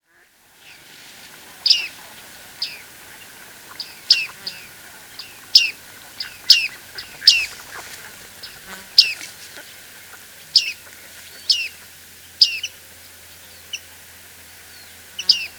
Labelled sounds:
Bearded Reedling (Panurus biarmicus)
- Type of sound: call, flight call
- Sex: female, male
- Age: adult, juvenile
- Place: Skals, Viborg Municipality, Central Denmark Region, Denmark
- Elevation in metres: 0
- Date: 2022-08-13 10:00
- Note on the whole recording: Low freq. reduced through EQ